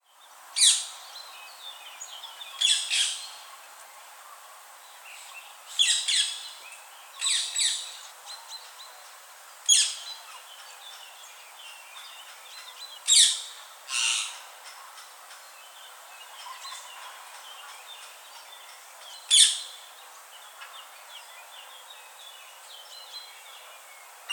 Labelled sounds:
Rose-ringed Parakeet (Psittacula krameri)
- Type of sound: call
- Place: Genova, Città Metropolitana di Genova, Liguria, Italy
- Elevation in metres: 100
- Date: 2021-06-15 17:18